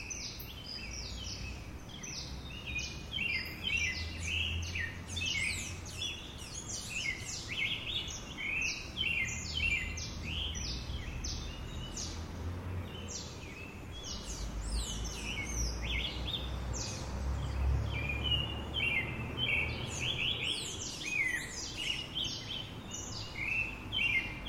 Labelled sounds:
Black-billed Thrush (Turdus ignobilis)
- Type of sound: dawn song